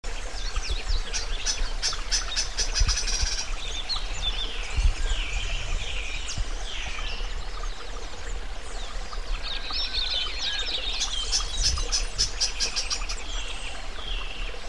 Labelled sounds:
Rufous-necked Foliage-gleaner (Syndactyla ruficollis)
- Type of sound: song
- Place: Corral Grande, Zona Reservada Laquipampa, Ferrenafe, Lambayeque, Peru
- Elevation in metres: 1800
- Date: 2006-02-22